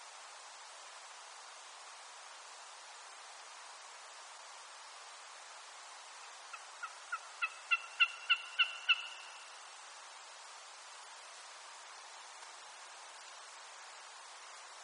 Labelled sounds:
Wilson's Snipe (Gallinago delicata)
- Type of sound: call